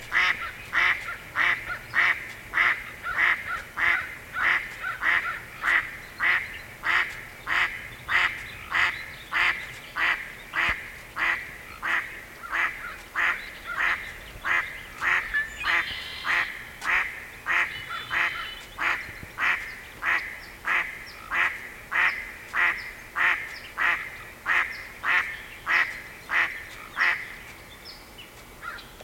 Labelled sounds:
Mallard (Anas platyrhynchos)
- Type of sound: song
- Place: Partrick, Napa County, California, United States
- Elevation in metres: 200
- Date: 2017-02-25 07:00